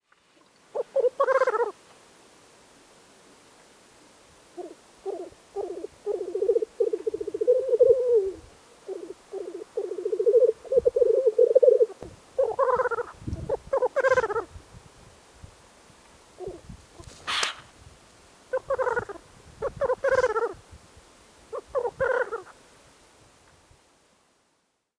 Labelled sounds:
Black Grouse (Lyrurus tetrix)
- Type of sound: song
- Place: Åre Municipality, Jämtlands län, Sweden
- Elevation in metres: 500
- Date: 2015-05-01 04:30